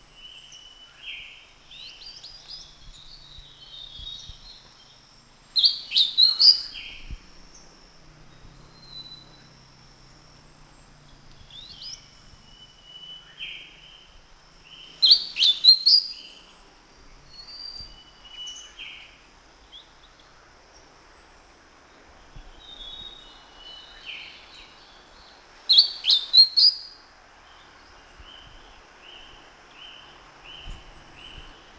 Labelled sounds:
Citrine Canary-flycatcher (Culicicapa helianthea)
- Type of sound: song